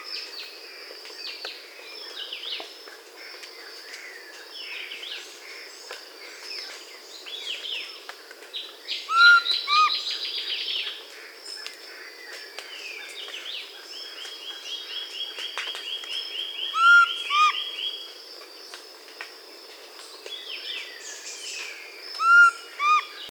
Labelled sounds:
Large-headed Flatbill (Ramphotrigon megacephalum)
- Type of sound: song